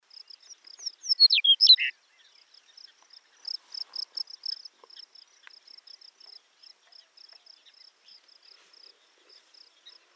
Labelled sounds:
Chestnut-collared Longspur (Calcarius ornatus)
- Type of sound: flight song, song
- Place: Grasslands National Park of Canada (near Val Marie), Division No. 4, Saskatchewan, Canada
- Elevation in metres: 800
- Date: 2014-06-07 10:30
- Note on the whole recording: first and last two songs were flight songs; the rest were given from the top of a prairie dog mound